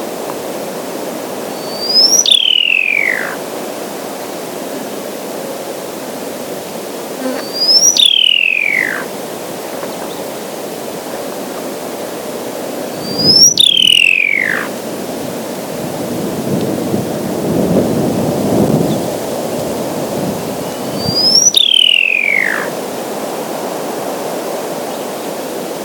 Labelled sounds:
African Rock Pipit (Anthus crenatus)
- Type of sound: song